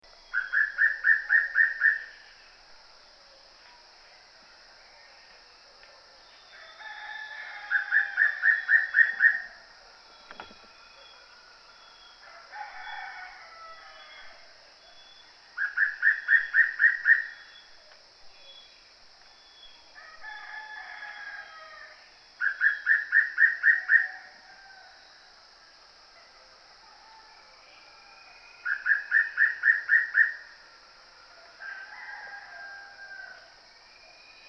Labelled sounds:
Azure-breasted Pitta (Pitta steerii)
- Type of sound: song
- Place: Rajah Sikatuna NP, Bohol, Philippines
- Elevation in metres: 380
- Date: 2001-02-07 06:01